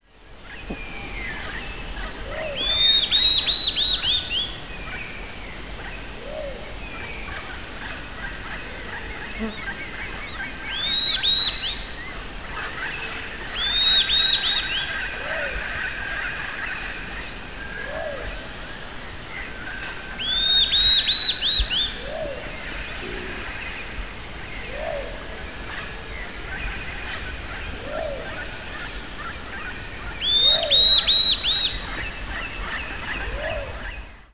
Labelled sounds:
Glossy-backed Becard (Pachyramphus surinamus)
- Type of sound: song
- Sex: male
- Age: adult
- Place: Manaus. INPA tower on ZF-2, Brazil
- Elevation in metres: 110
- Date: 2020-03-08 07:00